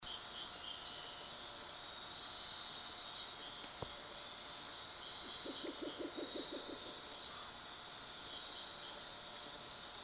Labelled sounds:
Spectacled Owl (Pulsatrix perspicillata)
- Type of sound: song
- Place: Rio Bravo Research Area, Orange Walk Dist., Belize
- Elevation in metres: 100
- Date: 1994-03-03
- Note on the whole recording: Song from one bird